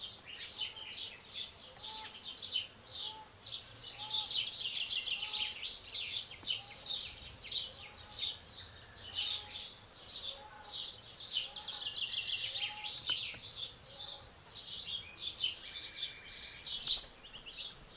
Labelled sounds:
House Sparrow (Passer domesticus)